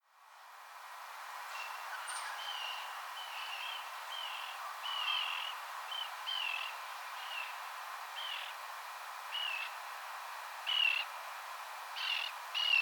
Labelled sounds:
Common Tern (Sterna hirundo)
- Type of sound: nocturnal flight call
- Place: Stockholm, Stockholm Municipality, Stockholms län, Sweden
- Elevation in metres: 40
- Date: 2020-08-28 00:30
- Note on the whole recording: NocMig recording, Common/Arctic Tern. Impossible to seperate on anything other that the 'kip' call? Unfortunate calls cant be uploaded here under 'Comic Tern'